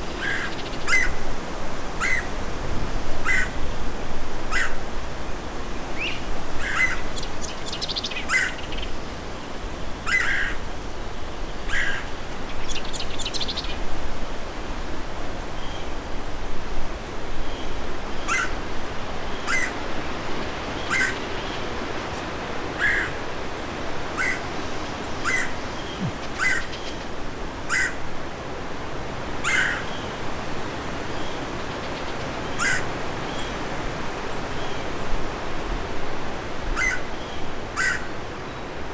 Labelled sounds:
Red-headed Woodpecker (Melanerpes erythrocephalus)
- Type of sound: call